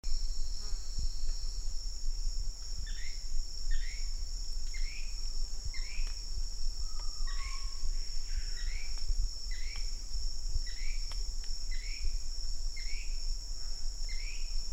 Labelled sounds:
Golden-crowned Manakin (Lepidothrix vilasboasi)
- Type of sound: song
- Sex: male
- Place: Novo Progresso, state of Pará., Brazil
- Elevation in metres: 240
- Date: 2010-11-28 08:00